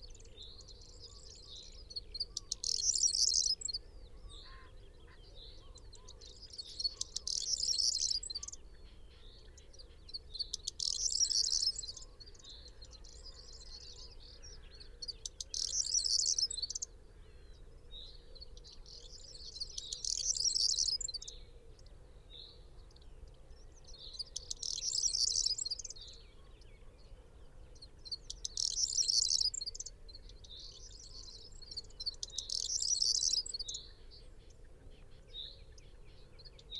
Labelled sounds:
Corn Bunting (Emberiza calandra)
- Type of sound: song